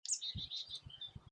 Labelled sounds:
Great Tit (Parus major)
- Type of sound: call
- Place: Cavaglio-spoccia, Provincia del Verbano-Cusio-Ossola, Piemonte, Italy
- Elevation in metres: 650
- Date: 2017-06-01 10:30